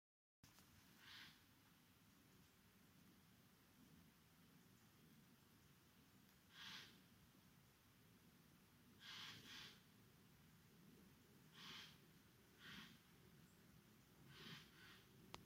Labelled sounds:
Eurasian Jay (Garrulus glandarius)
- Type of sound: call
- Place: Ortignano Raggiolo (near Monte Borgnoli), Provincia di Arezzo, Toscana, Italy
- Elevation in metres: 700
- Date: 2020-10-19 11:00